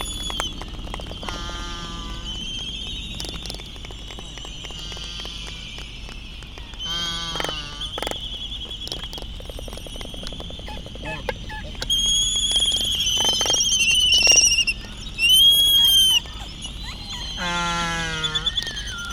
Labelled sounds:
Laysan Albatross (Phoebastria immutabilis)